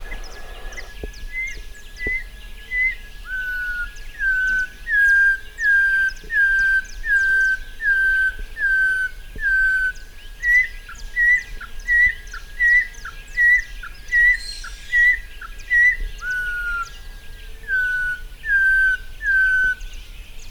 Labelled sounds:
Campo Troupial (Icterus jamacaii)
- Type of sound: song
- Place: Jequié, Bahia, Brazil
- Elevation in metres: 220
- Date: 2020-02-04 05:30